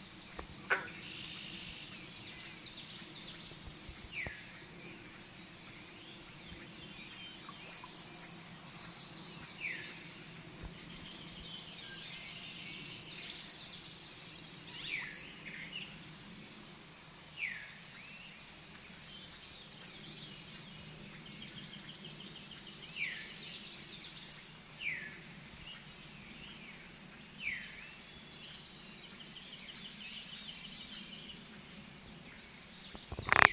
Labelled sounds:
Veery (Catharus fuscescens)
- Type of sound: call